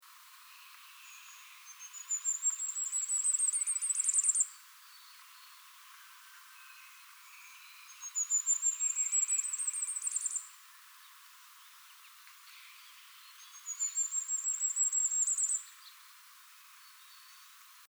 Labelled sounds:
Common Firecrest (Regulus ignicapilla)
- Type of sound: song
- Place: Naturpark Stromberg-Heuchelberg, Baden-Württemberg, Germany
- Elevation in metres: 360
- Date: 2014-03-13
- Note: Resident? Winter observation (December 31, 2013) at same spot. Intervalls between strophes shortened. Noon